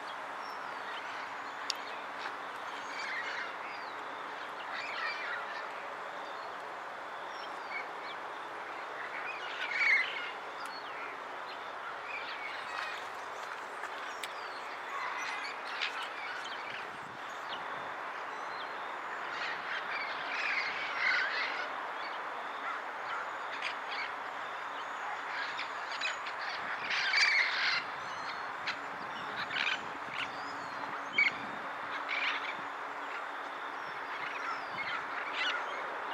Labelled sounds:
Red-crowned Amazon (Amazona viridigenalis)
- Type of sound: flight call